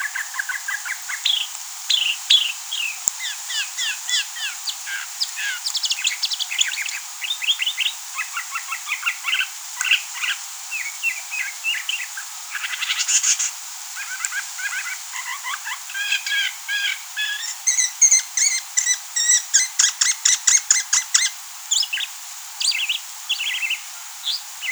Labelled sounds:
Northern Mockingbird (Mimus polyglottos)
- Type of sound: song